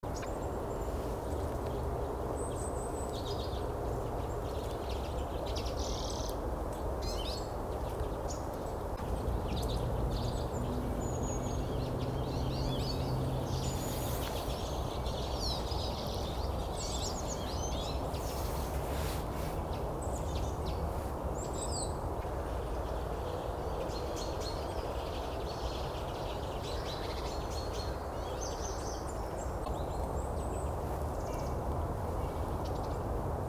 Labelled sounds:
Common Redpoll (Acanthis flammea)
- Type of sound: call, flight call, song
- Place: Cheboksary, gorod Cheboksary, Республика Чувашская - Чувашия, Russian Federation
- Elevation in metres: 190
- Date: 2013-10-18 09:00